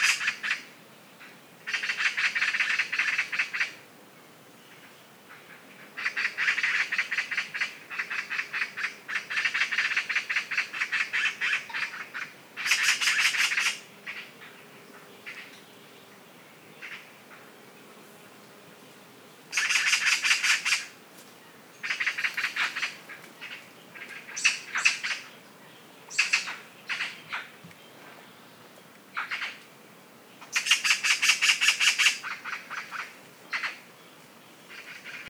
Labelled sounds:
Oriental Magpie (Pica serica)
- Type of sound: call